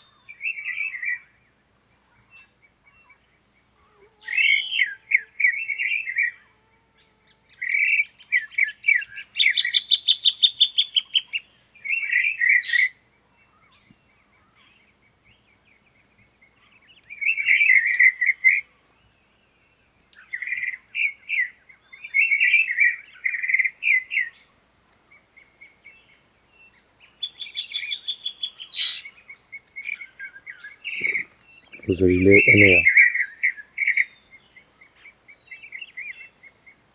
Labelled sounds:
Plain Thornbird (Phacellodomus inornatus)
- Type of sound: song